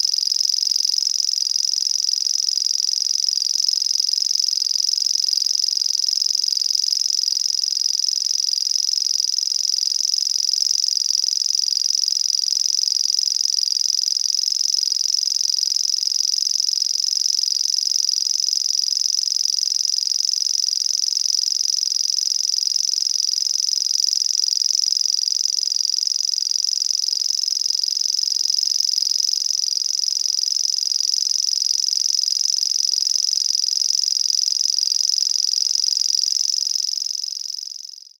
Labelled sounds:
Common Grasshopper Warbler (Locustella naevia)
- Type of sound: song